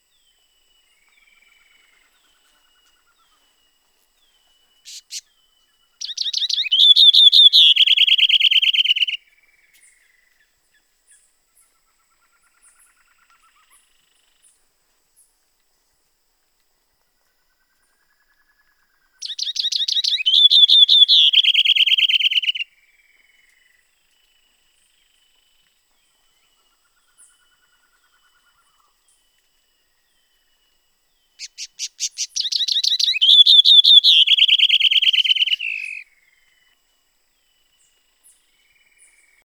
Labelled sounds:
White-naped Seedeater (Sporophila fringilloides)
- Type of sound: song